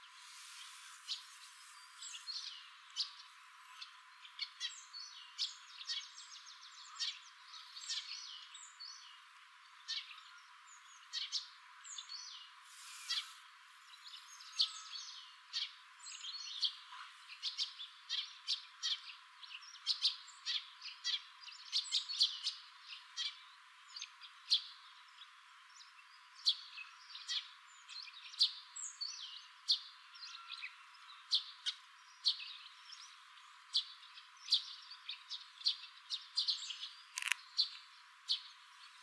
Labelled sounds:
Eurasian Tree Sparrow (Passer montanus)
- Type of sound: call